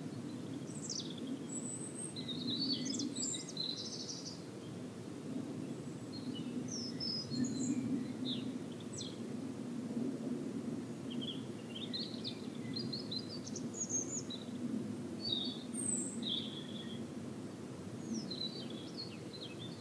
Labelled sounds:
European Robin (Erithacus rubecula)